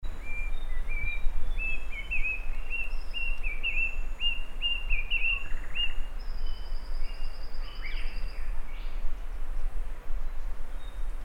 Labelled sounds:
Brush Cuckoo (Cacomantis variolosus)
- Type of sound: song
- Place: Wooroonooran, Cairns Regional, Queensland, Australia
- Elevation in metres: 360
- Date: 2010-10-12 09:30